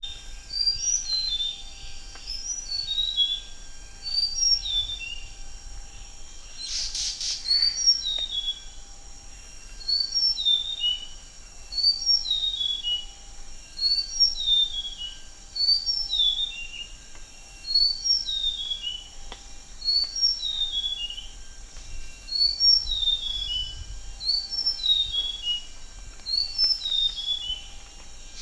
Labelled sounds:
Grey-chested Jungle Flycatcher (Cyornis umbratilis)
- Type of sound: song
- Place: Sungai Wain Protection Forest, East Kalimantan, Borneo, Indonesia
- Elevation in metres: 50
- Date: 2016-11-08 11:00